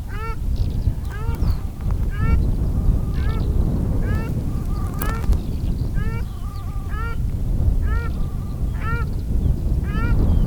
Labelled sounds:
Ruddy Shelduck (Tadorna ferruginea)
- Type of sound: flight call